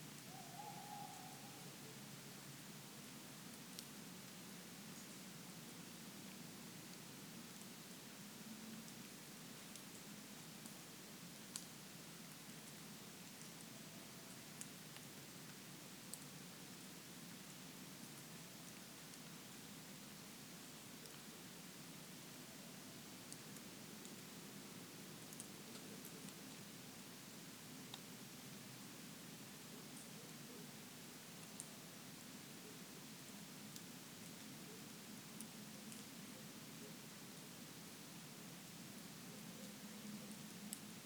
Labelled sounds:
Tawny Owl (Strix aluco)
- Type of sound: song